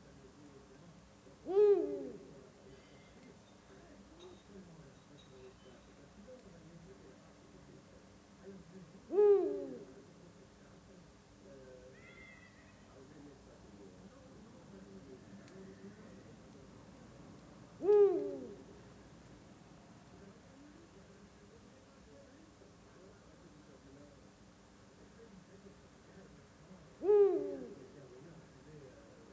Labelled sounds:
Eurasian Eagle-Owl (Bubo bubo)
- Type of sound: song